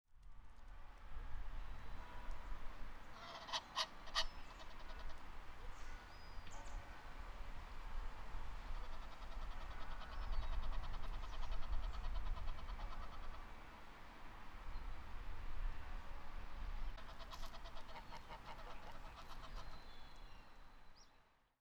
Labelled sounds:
Egyptian Goose (Alopochen aegyptiaca)
- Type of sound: call
- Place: Fiume Entella, Lavagna (GE), Italy
- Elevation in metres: 10
- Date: 2016-12-25 10:00